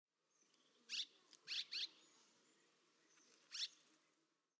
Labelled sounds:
Red-rumped Swallow (Cecropis daurica)
- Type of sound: flight call
- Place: Conca de Barberà (near Vallclara), Tarragona, Catalunya, Spain
- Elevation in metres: 650
- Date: 2021-09-05 15:30